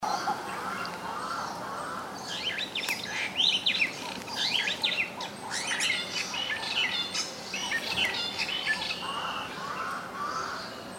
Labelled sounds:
Fork-tailed Drongo (Dicrurus adsimilis)
- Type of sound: call
- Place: Malewa, Naivasha, Nakuru County, Kenya
- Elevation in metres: 1900
- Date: 2019-09-17 09:30